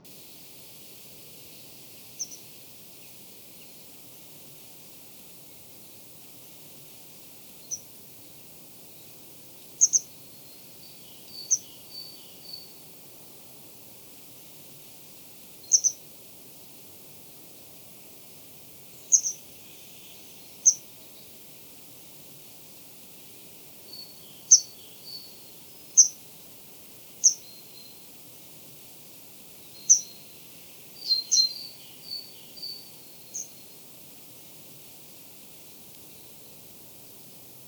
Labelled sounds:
Grey Wagtail (Motacilla cinerea)
- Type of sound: flight call
- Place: Arnhem, Arnhem, Gelderland, Netherlands
- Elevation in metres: 10
- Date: 2019-10-03 07:28